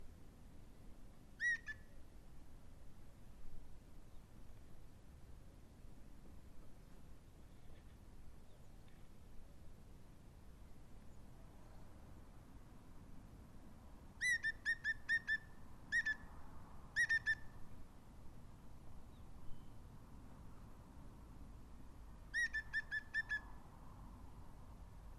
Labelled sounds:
Levaillant's Woodpecker (Picus vaillantii)
- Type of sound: call
- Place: Asni, Al Haouz, Marrakesh-Tensift-El Haouz, Morocco
- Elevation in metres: 1200
- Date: 2013-11-22 10:00